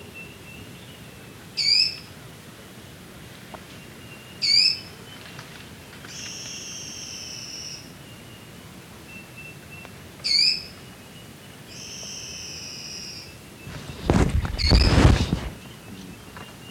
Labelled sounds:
Santa Marta Antpitta (Grallaria bangsi)
- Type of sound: call